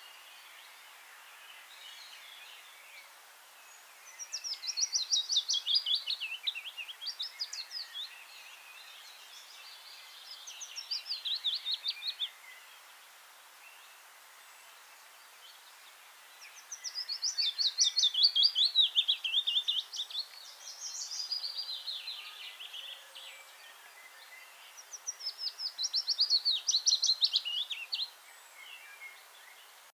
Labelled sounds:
Willow Warbler (Phylloscopus trochilus)
- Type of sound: song